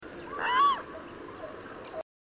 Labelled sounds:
Mute Swan (Cygnus olor)
- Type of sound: call
- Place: Creys-Mépieu, Isère, Auvergne-Rhône-Alpes, France
- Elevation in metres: 240
- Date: 2018-10-06 09:00